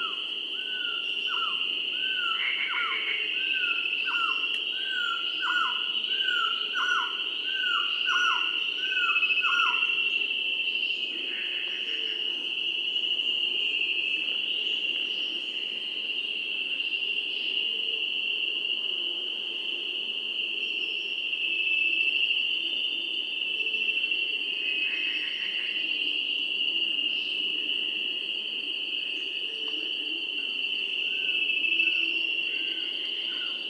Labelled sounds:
White-tipped Quetzal (Pharomachrus fulgidus)
- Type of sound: song